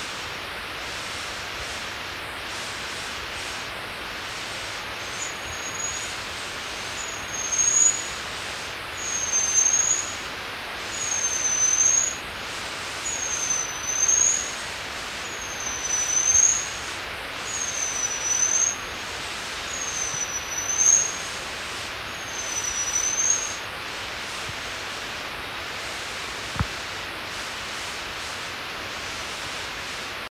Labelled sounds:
Andean Laniisoma (Laniisoma buckleyi)